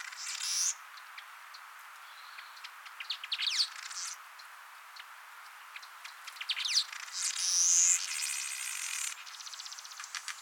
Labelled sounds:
Southern Masked Weaver (Ploceus velatus)